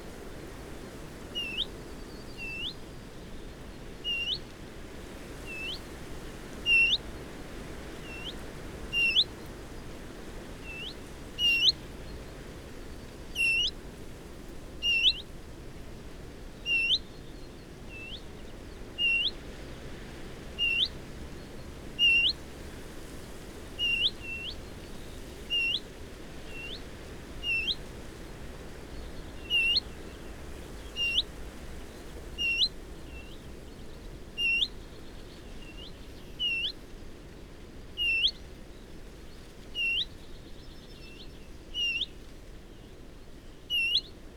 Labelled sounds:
Willow Warbler (Phylloscopus trochilus)
- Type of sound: call